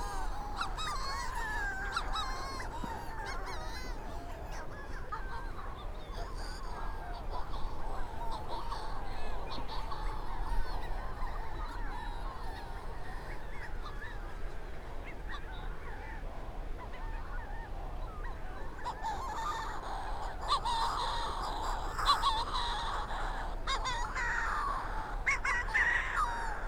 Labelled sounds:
Manx Shearwater (Puffinus puffinus)